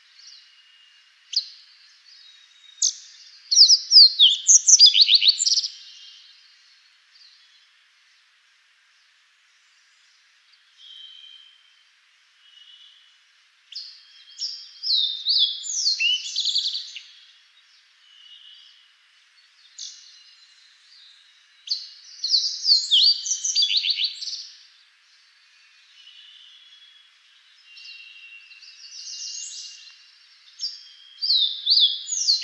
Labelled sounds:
Sooty Fox Sparrow (Passerella unalaschcensis)
- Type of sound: song